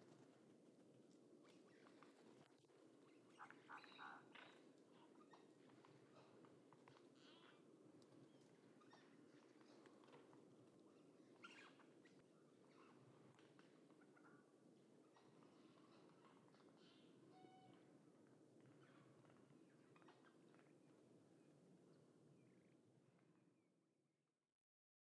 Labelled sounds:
Eurasian Jay (Garrulus glandarius)